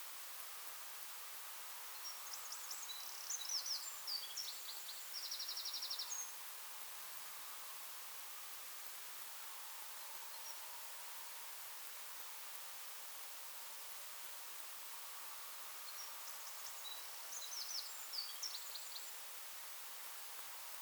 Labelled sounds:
Eurasian Wren (Troglodytes troglodytes)
- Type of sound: song
- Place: Faumont, Nord, Hauts-de-France, France
- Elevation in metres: 40
- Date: 2020-03-31 18:30